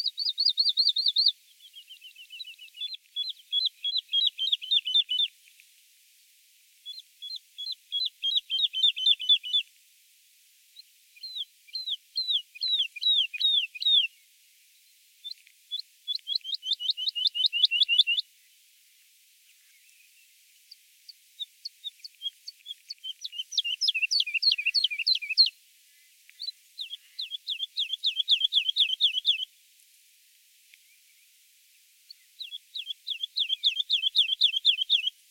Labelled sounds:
Woodlark (Lullula arborea)
- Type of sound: song